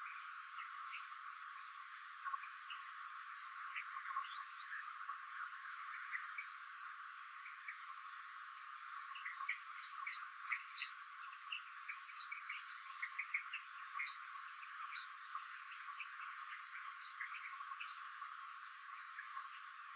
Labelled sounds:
Hawfinch (Coccothraustes coccothraustes)